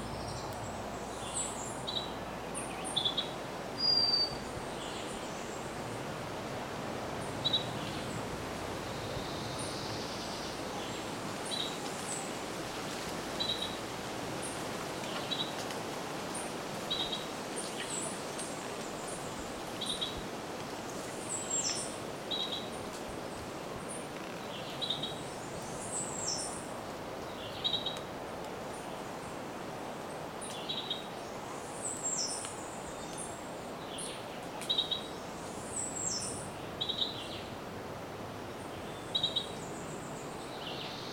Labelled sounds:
Antillean Euphonia (Chlorophonia musica)
- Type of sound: call